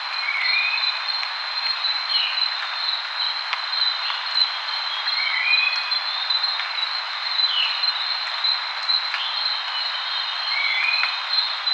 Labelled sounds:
Horsfield's Babbler (Malacocincla sepiaria)
- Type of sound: song
- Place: Gunung Halimun, Java, Indonesia
- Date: 2019-07-21 05:40